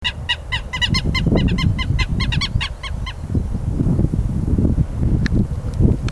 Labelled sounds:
Southern Lapwing (Vanellus chilensis)
- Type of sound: alarm call
- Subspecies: cayennensis
- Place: Buena Vista, Choluteca, Honduras
- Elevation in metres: 10
- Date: 2017-09-05 04:30